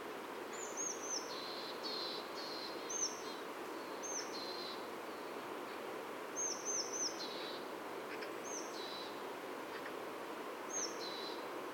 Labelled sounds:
Grey-headed Chickadee (Poecile cinctus)
- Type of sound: call